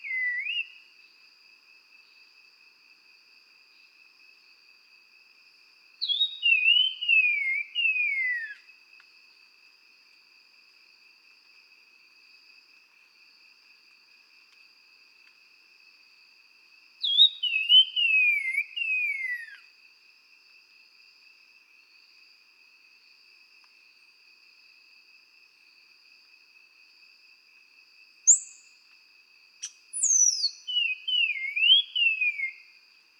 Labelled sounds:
Red-and-black Grosbeak (Periporphyrus erythromelas)